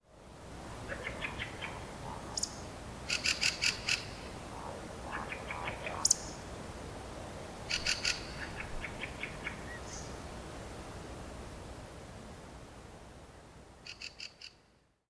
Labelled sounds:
Eurasian Woodcock (Scolopax rusticola)
- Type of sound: display flight
- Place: Ruotila, Kouvola, Kymenlaakso, Finland
- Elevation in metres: 40
- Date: 2017-05-24 22:03